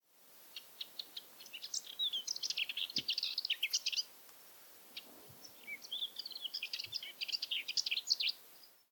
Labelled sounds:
Western Subalpine Warbler (Curruca iberiae)
- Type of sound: call, song
- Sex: male
- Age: adult
- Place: Villareal de san Carlos, Parque Nacional de Monfragüe, Extramadura, Spain
- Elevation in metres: 300
- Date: 2022-03-31 15:00